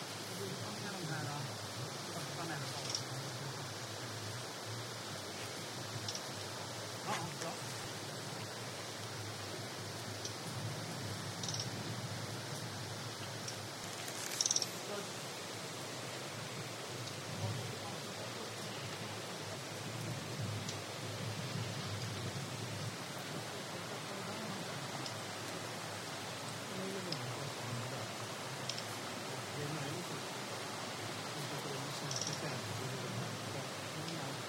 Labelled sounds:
Red-breasted Flycatcher (Ficedula parva)
- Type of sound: call